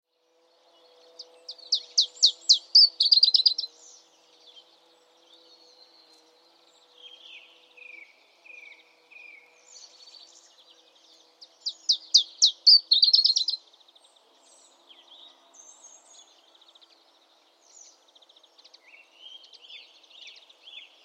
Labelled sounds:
Iberian Chiffchaff (Phylloscopus ibericus)
- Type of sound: song, subsong
- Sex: male
- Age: adult
- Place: Embalse da Fervenza, Brandomil, Zas, Galicia, Spain
- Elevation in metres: 280
- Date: 2023-04-07 11:00